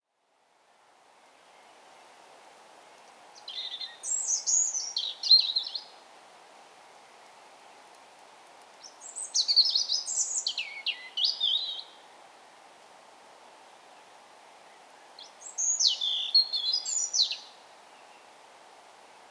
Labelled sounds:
European Robin (Erithacus rubecula)
- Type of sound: song
- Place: Tori, Tori Parish, Pärnu maakond, Estonia
- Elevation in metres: 20
- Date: 2023-06-25 05:30